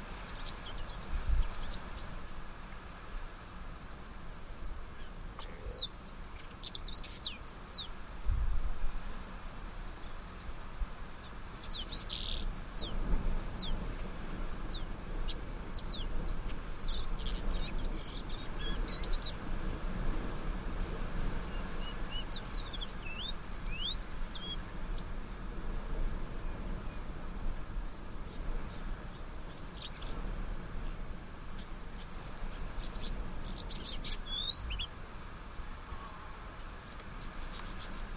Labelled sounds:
Sabota Lark (Calendulauda sabota)
- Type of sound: song